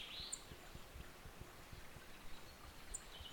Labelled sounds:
Song Thrush (Turdus philomelos)
- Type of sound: call
- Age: adult
- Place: Kinloch, Isle of Rum, Scotland, United Kingdom
- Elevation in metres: 20
- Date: 2021-03-20 09:53